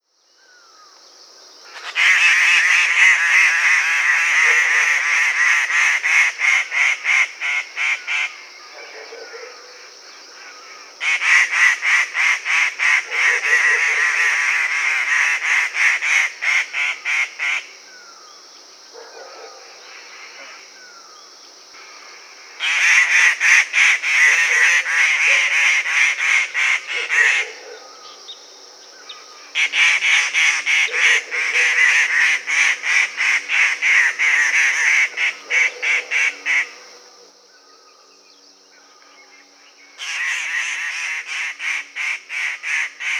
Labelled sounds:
Grey Treepie (Dendrocitta formosae)
- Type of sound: call
- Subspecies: himalayana
- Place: Back to Nature Eco Resort - Pokhara, Kaski, Gandaki Province, Nepal
- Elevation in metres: 1030
- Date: 2023-11-01 06:31